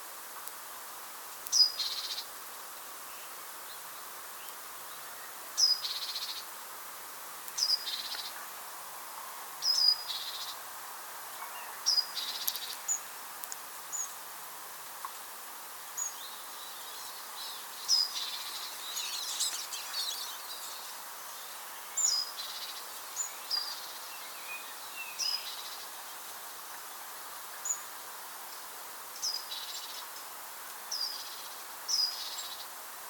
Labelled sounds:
Great Tit (Parus major)